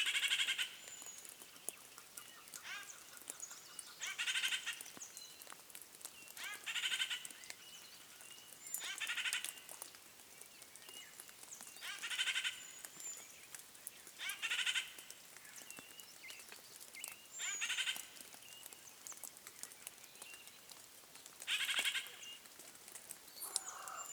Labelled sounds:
White-winged Grosbeak (Mycerobas carnipes)
- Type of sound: call